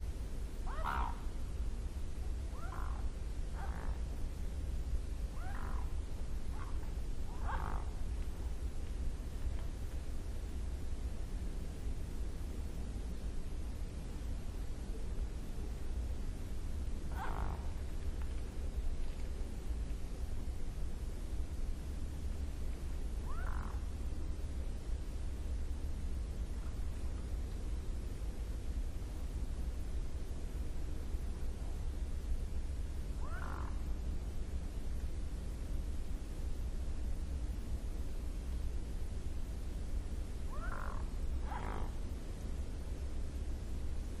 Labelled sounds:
Mute Swan (Cygnus olor)
- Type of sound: call
- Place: Kotovice, Plzeň-South District, Plzeň Region, Czech Republic
- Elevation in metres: 380
- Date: 2023-04-04 23:30